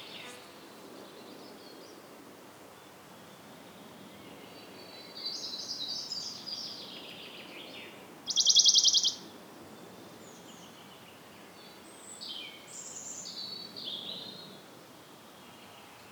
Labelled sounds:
Western Bonelli's Warbler (Phylloscopus bonelli)
- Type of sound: song